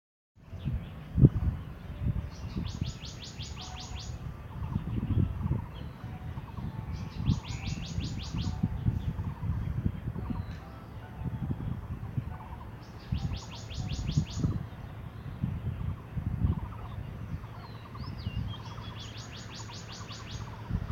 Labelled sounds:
Black-naped Monarch (Hypothymis azurea)
- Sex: male
- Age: adult
- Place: Taiwan (near Kaohsiung), Kaohsiung City, Taiwan
- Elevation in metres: 70
- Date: 2021-03-24 07:30